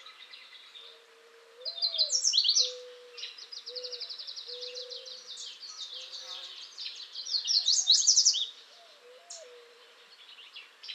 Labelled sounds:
American Yellow Warbler (Setophaga aestiva)
- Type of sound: song